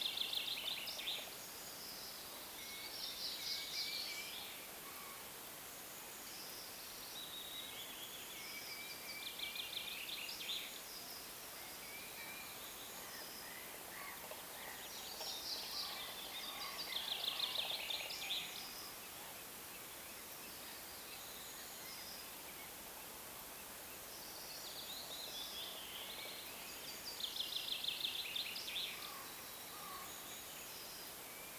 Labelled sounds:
Common Crane (Grus grus)
- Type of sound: alarm call